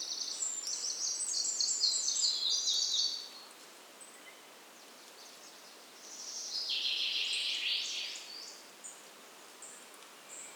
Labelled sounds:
Red-breasted Flycatcher (Ficedula parva)
- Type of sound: song